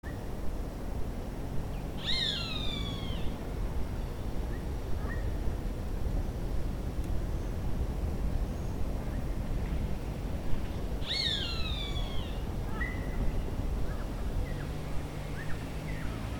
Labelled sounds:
Roadside Hawk (Rupornis magnirostris)
- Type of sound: flight call
- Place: Provincia de Guanacaste, Costa Rica
- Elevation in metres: 50
- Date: 2017-01-22 08:00